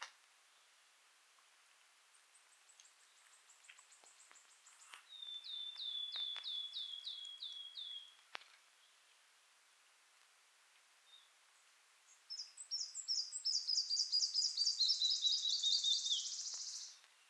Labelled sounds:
Red-breasted Flycatcher (Ficedula parva)
- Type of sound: song